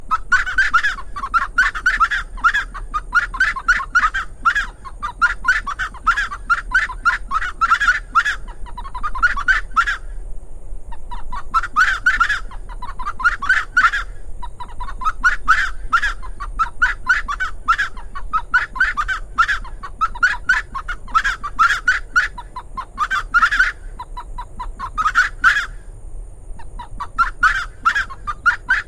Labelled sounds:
Russet-naped Wood Rail (Aramides albiventris)
- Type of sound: song
- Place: Minatitlan, refineria de SAnta Alejandrina, Veracruz, Mexico
- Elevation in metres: 40
- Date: 2013-06-04 09:30
- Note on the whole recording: A couple, male and female, calling together after use play back